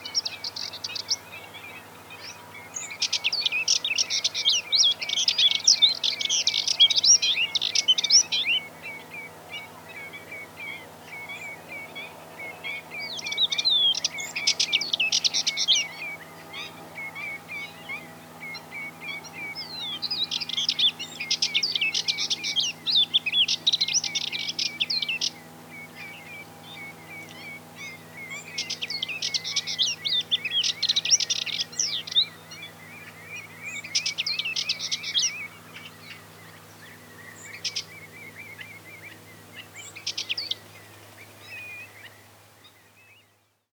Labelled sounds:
Sardinian Warbler (Curruca melanocephala)
- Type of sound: song